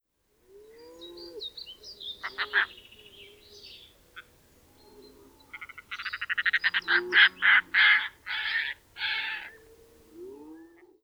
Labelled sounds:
Caspian Tern (Hydroprogne caspia)
- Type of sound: flight call
- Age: adult
- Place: Ledskär, Tierp Municipality, Uppsala län, Sweden
- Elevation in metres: 0
- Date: 2023-05-18 10:15
- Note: One of two birds fishing. Getting more excited when they come close to each other